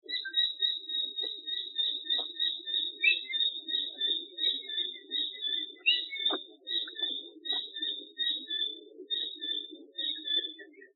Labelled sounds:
Collared Kingfisher (Todiramphus chloris)
- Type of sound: call
- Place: Bhitarkanika, Kendrapara, Odisha, India
- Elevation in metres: 0
- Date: 2022-04-09 14:55